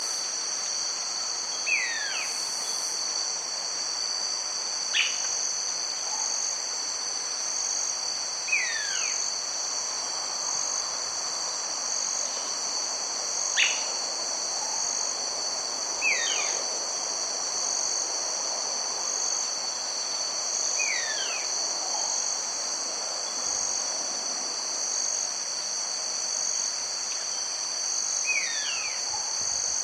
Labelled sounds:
Black-headed Antbird (Percnostola rufifrons)
- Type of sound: call
- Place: Roura, Montagne des Chevaux, French Guiana
- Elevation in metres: 110
- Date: 2017-05-22 18:00